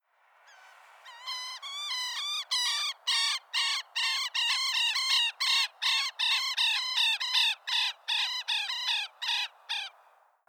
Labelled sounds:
Southern Lapwing (Vanellus chilensis)
- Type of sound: alarm call
- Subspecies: chilensis
- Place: Camino Embalse El Yeso #2, Chile
- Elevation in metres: 1600
- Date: 2017-08-06 09:30